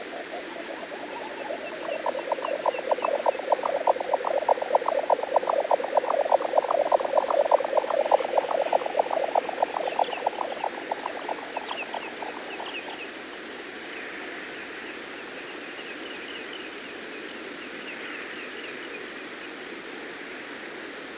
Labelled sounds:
Jack Snipe (Lymnocryptes minimus)
- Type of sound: call, song
- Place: Kautokeino, Kautokeino kommune, Troms og Finnmark, Norway
- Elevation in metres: 360
- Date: 2023-06-24 05:00